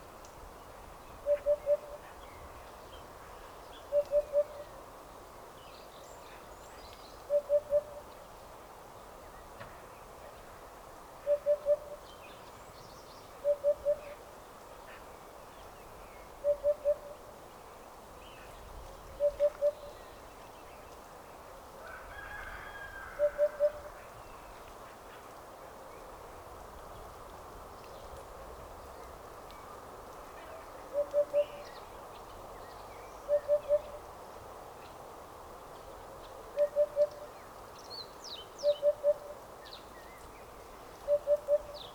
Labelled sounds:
Eurasian Hoopoe (Upupa epops)
- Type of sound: song